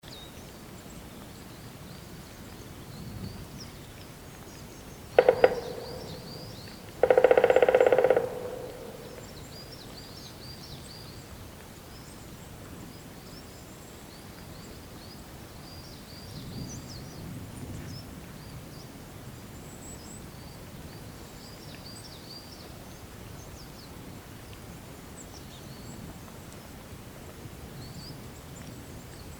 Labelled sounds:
Black Woodpecker (Dryocopus martius)
- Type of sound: drumming, song
- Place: Naturpark Stromberg-Heuchelberg, Baden-Württemberg, Germany
- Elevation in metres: 320
- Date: 2014-01-20
- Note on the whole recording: Natural intervalls. Some drumming series irregular (because of my presence?). Finally takes of, singing in flight (4:40)